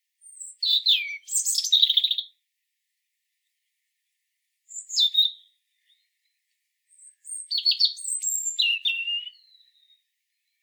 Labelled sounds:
European Robin (Erithacus rubecula)
- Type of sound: song